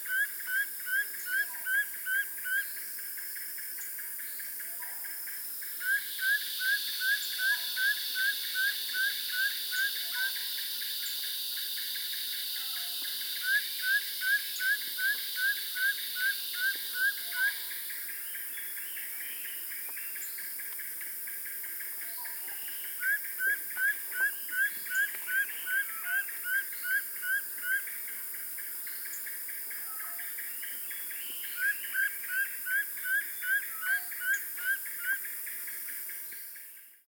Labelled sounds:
Forest Wood Hoopoe (Phoeniculus castaneiceps)
- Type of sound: song